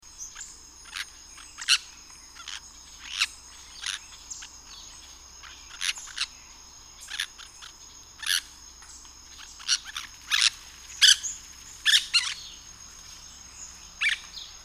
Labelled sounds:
Olive-throated Parakeet (Eupsittula nana)
- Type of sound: call
- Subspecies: astec
- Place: La Selva, Sarapiqui, Heredia, Costa Rica
- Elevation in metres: 400
- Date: 2011-02-10 06:40
- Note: natural vocalization; calls from a trio of perched birds, with a few calls in flight at the end of the cut